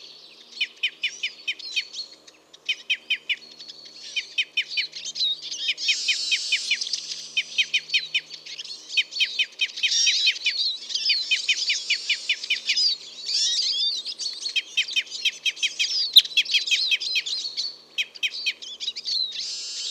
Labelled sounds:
Red Crossbill (Loxia curvirostra)